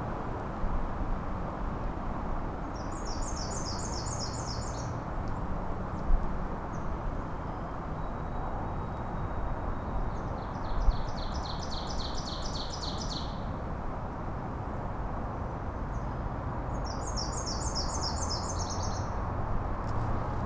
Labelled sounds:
Nashville Warbler (Leiothlypis ruficapilla)
- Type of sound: song